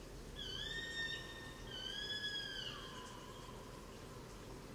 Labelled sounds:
Northern Goshawk (Accipiter gentilis)
- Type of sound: nocturnal flight call
- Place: Gap, Hautes-Alpes, Provence-Alpes-Côte d'Azur, France
- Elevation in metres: 750
- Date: 2020-09-20 04:00